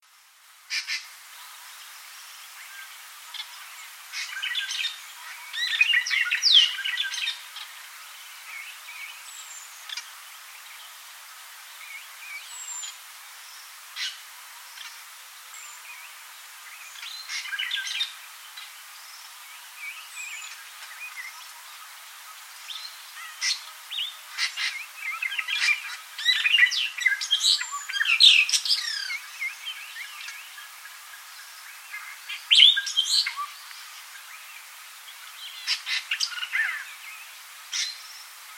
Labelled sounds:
Black-bellied Starling (Notopholia corusca)
- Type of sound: song
- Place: Bathurst District, Eastern Cape, South Africa
- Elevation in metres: 70
- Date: 2019-05-11 07:55
- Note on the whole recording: One bird of a flock singing from riverine forest canopy, including mimicry, including Jackal Buzzard, Olive Woodpecker and others